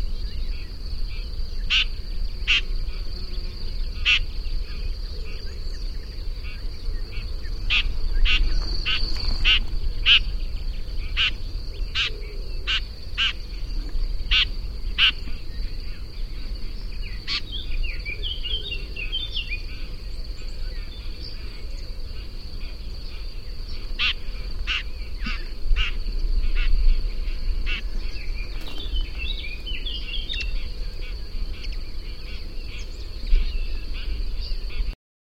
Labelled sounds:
Red-backed Shrike (Lanius collurio)
- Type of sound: call